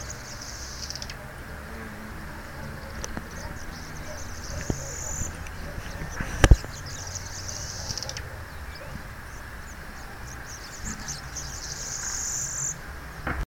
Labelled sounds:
Blue-and-white Swallow (Pygochelidon cyanoleuca)
- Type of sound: flight call